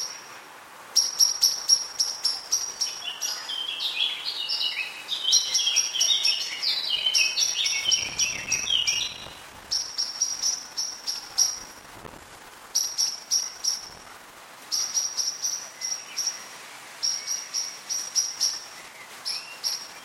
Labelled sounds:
Common Blackbird (Turdus merula)
- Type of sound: call